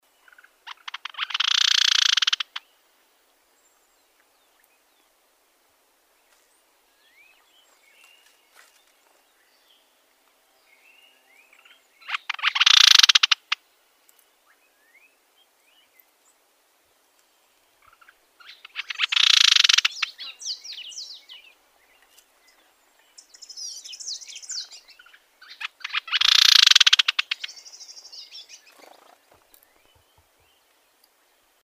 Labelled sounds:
Russet-bellied Spinetail (Synallaxis zimmeri)
- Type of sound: call?
- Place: San Damian, Ancash Region, Peru
- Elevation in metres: 2100
- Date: 2011-01-15